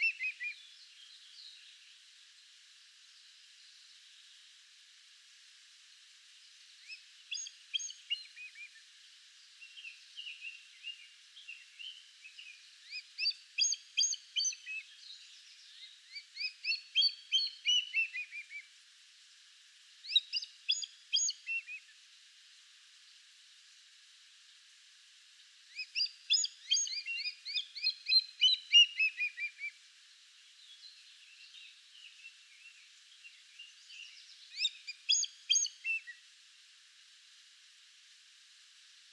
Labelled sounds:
Common Black Hawk (Buteogallus anthracinus)
- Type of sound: call